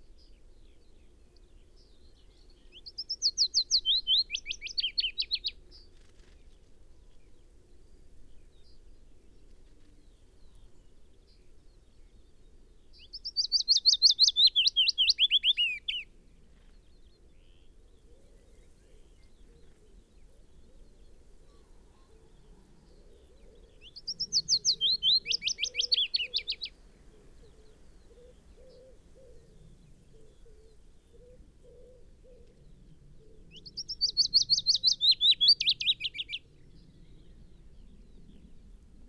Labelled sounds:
Willow Warbler (Phylloscopus trochilus)
- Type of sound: song